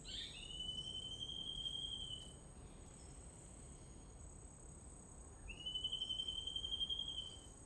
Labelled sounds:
Trilling Gnatwren (Ramphocaenus melanurus)
- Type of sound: song
- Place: Hacienda Baru, Dominical, Costa Rica
- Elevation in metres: 10
- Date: 2021-12-06 09:00